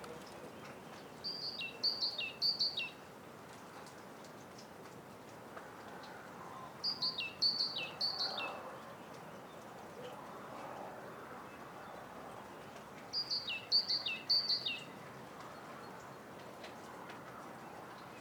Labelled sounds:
Great Tit (Parus major)
- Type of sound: song